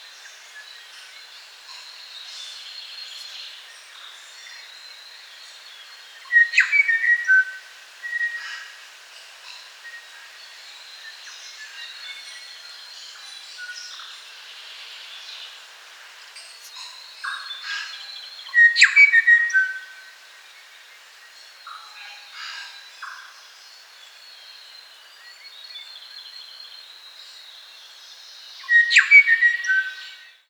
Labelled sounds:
New Zealand Bellbird (Anthornis melanura)
- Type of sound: song